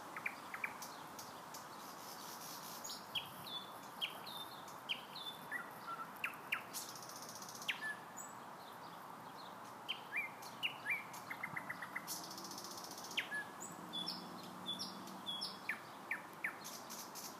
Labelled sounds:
Thrush Nightingale (Luscinia luscinia)
- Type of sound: song